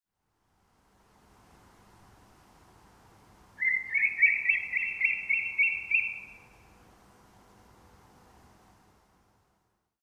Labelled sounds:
Asian Koel (Eudynamys scolopaceus)
- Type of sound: call, nocturnal call
- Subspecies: chinensis
- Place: Tianlin Community, Shanghai, China
- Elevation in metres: 10
- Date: 2022-06-07 02:43